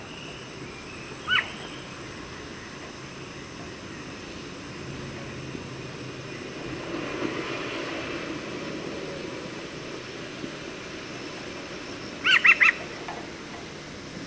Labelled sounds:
Maroon Oriole (Oriolus traillii)
- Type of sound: call
- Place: Puli Township, Nantou County, Taiwan Province, Taiwan
- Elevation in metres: 500
- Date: 2018-06-30 12:41
- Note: Tascam DR-100MKIII + Telinga Stereo MK2 + 22"paralobe About 20m away